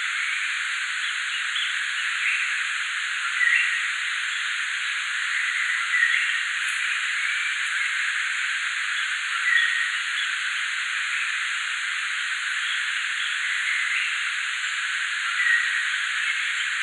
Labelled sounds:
Green-headed Oriole (Oriolus chlorocephalus)
- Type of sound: call